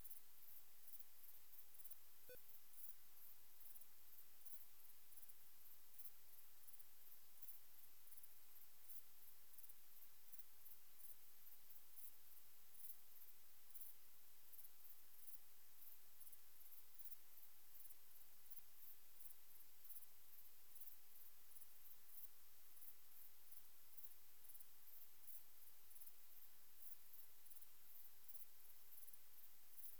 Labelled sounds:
Dark Bush-cricket (Pholidoptera griseoaptera)
- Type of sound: calling song
- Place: Vaals, Vijlen, Groenenweg, Netherlands
- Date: 2015-07-23 23:19